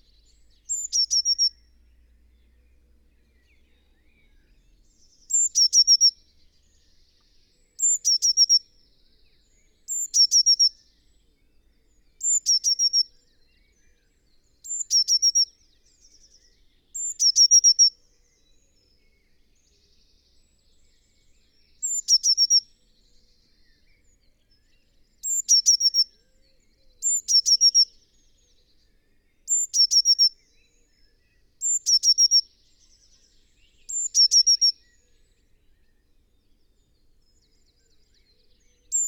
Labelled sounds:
Eurasian Blue Tit (Cyanistes caeruleus)
- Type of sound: song